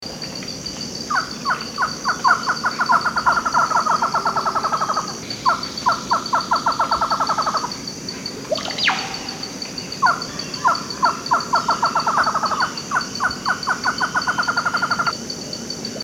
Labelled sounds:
Castelnau's Antshrike (Thamnophilus cryptoleucus)
- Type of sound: song
- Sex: female, male
- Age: adult
- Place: Benjamin Constant, State of Amazonas, Brazil
- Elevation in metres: 80
- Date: 2020-09-26 07:30